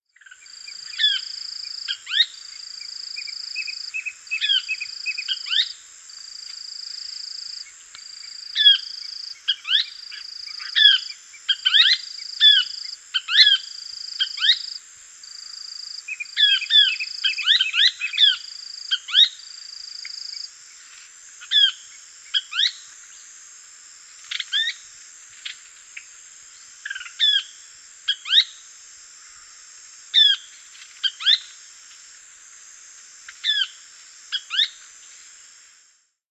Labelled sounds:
Plain-crowned Spinetail (Synallaxis gujanensis)
- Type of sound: song
- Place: Pilcopata area, Madre de Dios, Peru
- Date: 2009-07-20 16:00
- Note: ID certainty 100%. (Archiv. tape 541 side A track 173 seq. A)